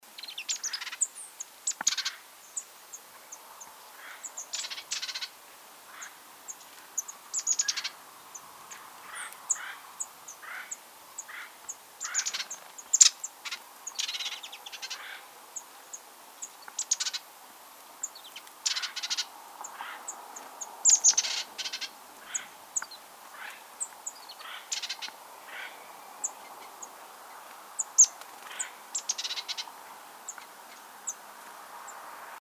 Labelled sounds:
Bridled Titmouse (Baeolophus wollweberi)
- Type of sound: call
- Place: Madera Canyon, Santa Cruz Co., Arizona, United States
- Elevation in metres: 1500
- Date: 2018-01-05 08:23